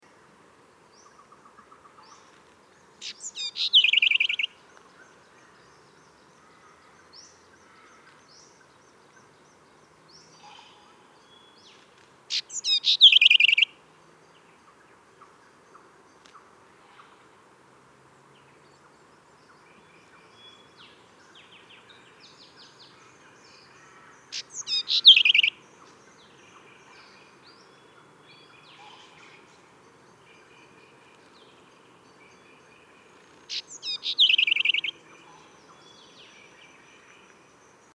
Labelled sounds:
Brown Thornbill (Acanthiza pusilla)
- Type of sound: call, song
- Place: Latrobe, Latrobe Council, Tasmania, Australia
- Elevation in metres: 10
- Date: 2019-08-13 9:00